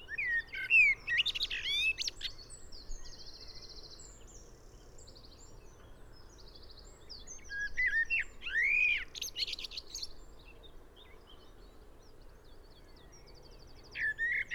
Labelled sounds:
Common Blackbird (Turdus merula)
- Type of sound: song